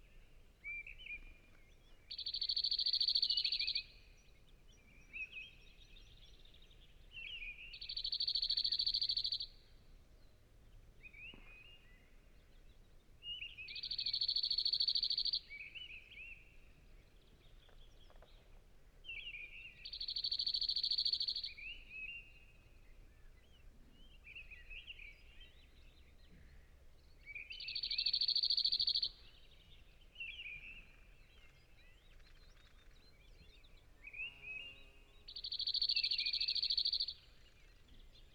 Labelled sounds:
Cirl Bunting (Emberiza cirlus)